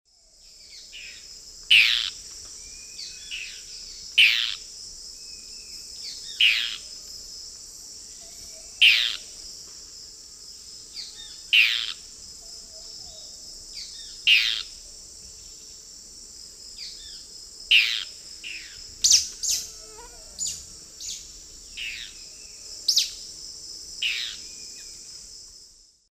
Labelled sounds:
Dusky-throated Antshrike (Thamnomanes ardesiacus)
- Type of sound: call, flight call
- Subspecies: ardesiacus
- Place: Orellana: 'Yuturi Lodge', s-bank Río Napo, Ecuador
- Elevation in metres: 220